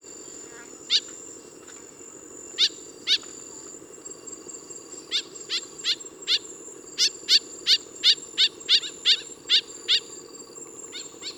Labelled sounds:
Ashy Woodswallow (Artamus fuscus)
- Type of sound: call
- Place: Cat Tien National Park, Cochinchina, Vietnam
- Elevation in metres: 70
- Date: 2013-01-02 17:18